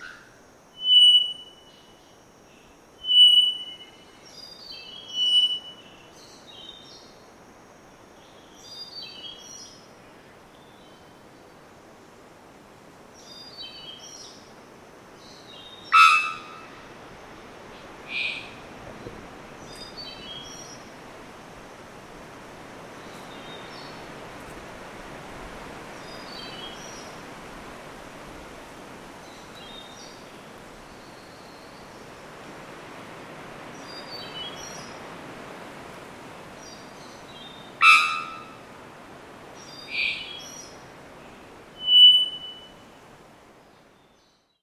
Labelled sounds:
Three-wattled Bellbird (Procnias tricarunculatus)
- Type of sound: song